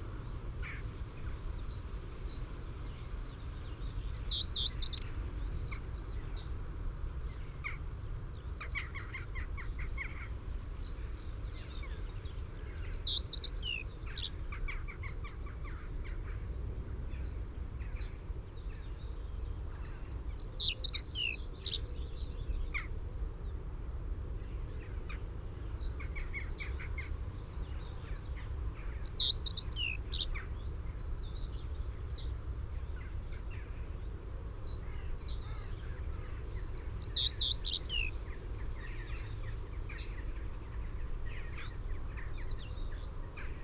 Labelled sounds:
Common Reed Bunting (Emberiza schoeniclus)
- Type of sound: song